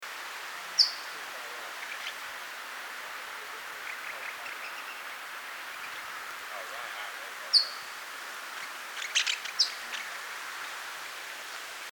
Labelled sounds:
Green Rosella (Platycercus caledonicus)
- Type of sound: call
- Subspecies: caledonicus
- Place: Port Arthur area, Tasman Council, Tasmania, Australia
- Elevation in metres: 50
- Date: 2014-11-02 13:04